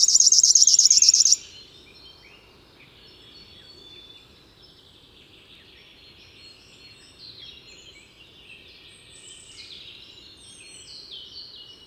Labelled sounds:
River Warbler (Locustella fluviatilis)
- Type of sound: song